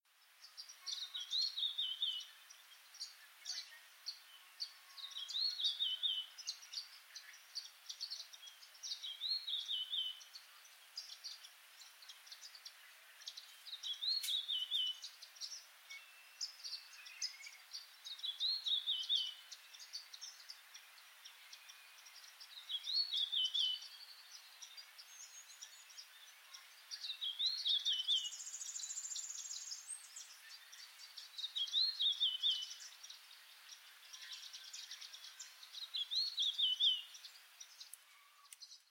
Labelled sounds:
Northern Crombec (Sylvietta brachyura)
- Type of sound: song
- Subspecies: brachyura
- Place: Parc forestier de Hann, Dakar, Senegal
- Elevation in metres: 10
- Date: 2016-06-18 10:30